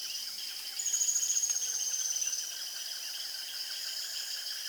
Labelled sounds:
White-wedged Piculet (Picumnus albosquamatus)
- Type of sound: song
- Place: Rosário Oeste, Mato Grosso, Brazil
- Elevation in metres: 200
- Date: 2013-11-26 06:22